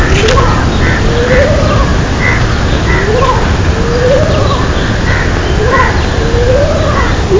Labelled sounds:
Mottled Wood Owl (Strix ocellata)
- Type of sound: Distress call of 2 mottled wood owls
- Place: Indian Institute of Science Bangalore (near Bengaluru), Bangalore Urban, Karnataka, India
- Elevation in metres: 950
- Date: 2015-04-06 19:00
- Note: Calls were recorded when the 2 owls were being mobbed, first by crows and later drongos!